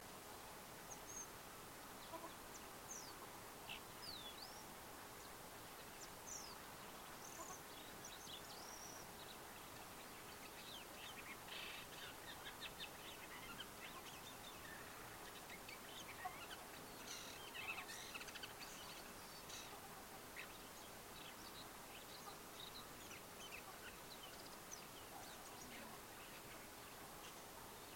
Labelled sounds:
Isabelline Shrike (Lanius isabellinus)
- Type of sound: song
- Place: Bulgan, Ömnögovi, Mongolia
- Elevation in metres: 1400
- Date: 2017-05-22 18:00